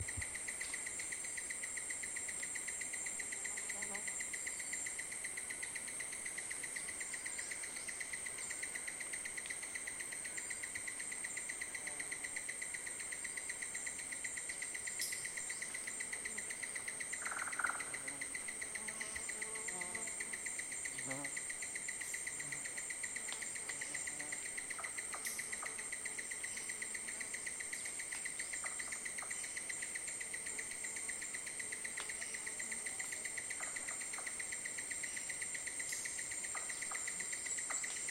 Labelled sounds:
Green-backed Trogon (Trogon viridis)
- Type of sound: call
- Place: Angoulème, Mana, French Guiana
- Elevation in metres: 50
- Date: 2017-09-02 18:00